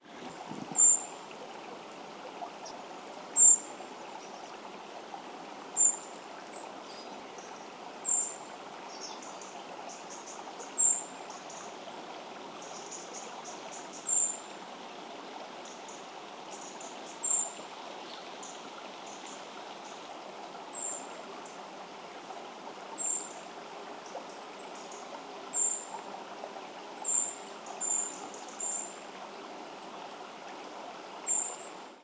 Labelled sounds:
Eurasian Treecreeper (Certhia familiaris)
- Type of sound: call
- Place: Kåddis, Umeå, Västerbottens län, Sweden
- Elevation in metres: 60
- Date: 2017-09-02 10:30